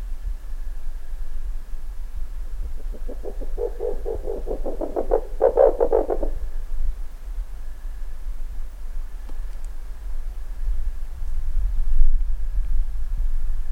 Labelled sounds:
Rusty-barred Owl (Strix hylophila)